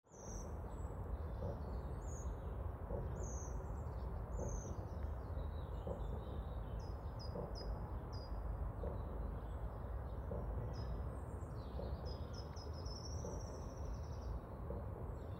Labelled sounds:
Short-toed Treecreeper (Certhia brachydactyla)
- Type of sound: call, song
- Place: Nya kyrkogården, Helsingborg C, Sweden
- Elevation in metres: 20
- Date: 2022-03-23 07:15